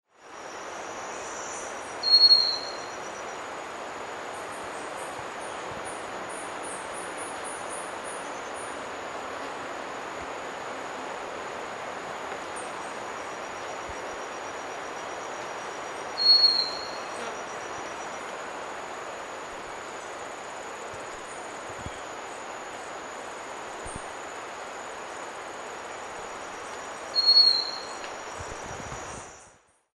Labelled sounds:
Berlepsch's Tinamou (Crypturellus berlepschi)
- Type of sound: song
- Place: Milpe, Pichincha, Ecuador
- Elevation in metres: 900
- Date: 2008-07-21 13:50
- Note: Found in old selectively-cut secondary forest. Song from adult male accompanied by fledgling. RTP